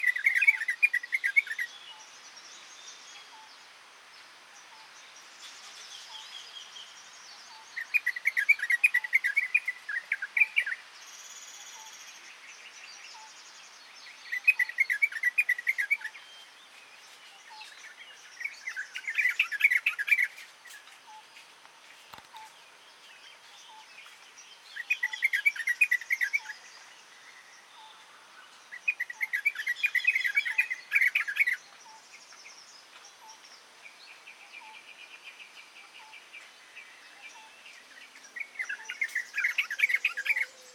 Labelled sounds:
Yellow-vented Bulbul (Pycnonotus goiavier)
- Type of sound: song
- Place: Jurong Lake Gardens, Singapore
- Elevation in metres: 10
- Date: 2023-02-26 07:30